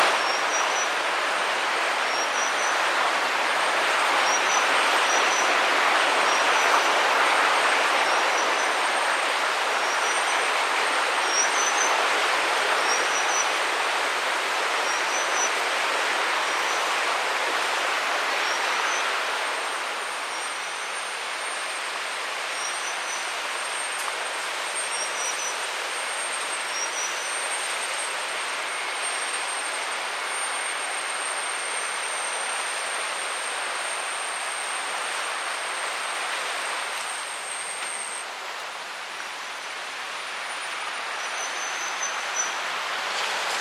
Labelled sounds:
Chestnut-naped Forktail (Enicurus ruficapillus)
- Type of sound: call, song
- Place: Ulu Kenas, Manong, Kuala Kangsar, Perak, Malaysia
- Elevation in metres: 110
- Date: 2013-08-31 08:30
- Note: Filtered for water noise, possible juvenile bird as the tail was short